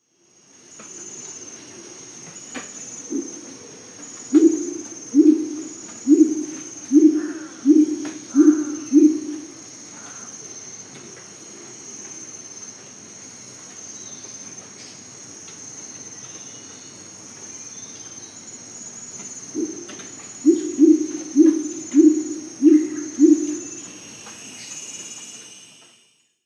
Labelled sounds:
Barking Imperial Pigeon (Ducula latrans)
- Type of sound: song
- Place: Pipeline track, Colo y Suva, Viti Levu, Fiji
- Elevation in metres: 200
- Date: 2017-04-02 08:00